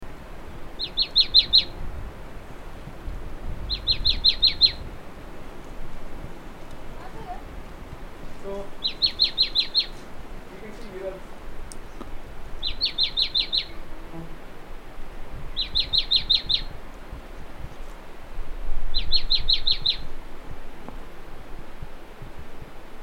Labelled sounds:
Green Shrike-babbler (Pteruthius xanthochlorus)
- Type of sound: song
- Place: Bhulkan, Chamoli, Uttarakhand, India
- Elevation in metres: 2900
- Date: 2015-03-24 11:00